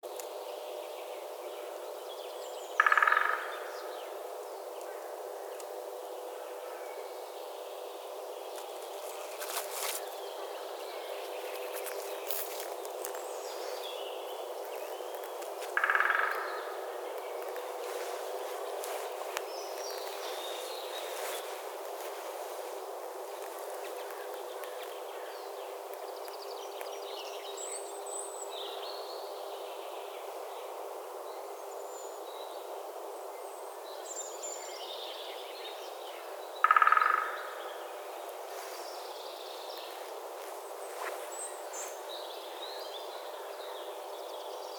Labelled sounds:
Great Spotted Woodpecker (Dendrocopos major)
- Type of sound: drumming
- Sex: male
- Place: Urzhumskoye lesnichestvo, Zvenigovsky District, Mari El Republic, Russian Federation
- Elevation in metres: 70
- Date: 2014-04-19 08:30